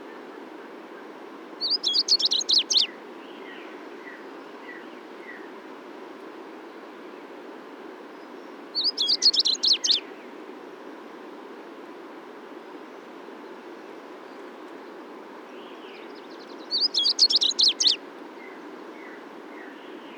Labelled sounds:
Long-tailed Rosefinch (Carpodacus sibiricus)
- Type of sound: song